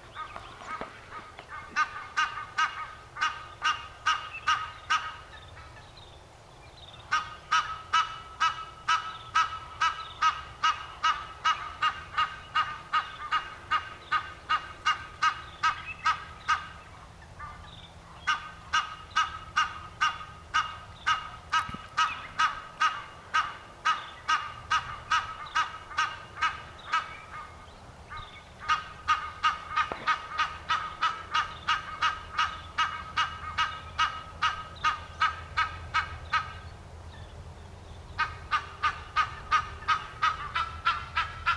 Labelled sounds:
Egyptian Goose (Alopochen aegyptiaca)
- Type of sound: call